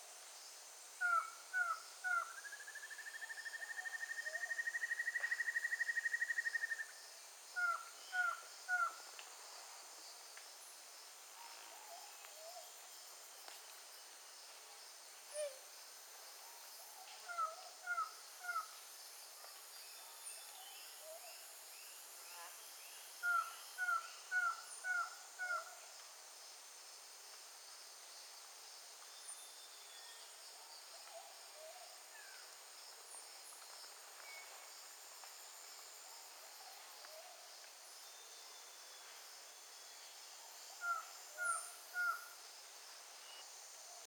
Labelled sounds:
White-shouldered Antshrike (Thamnophilus aethiops)
- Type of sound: song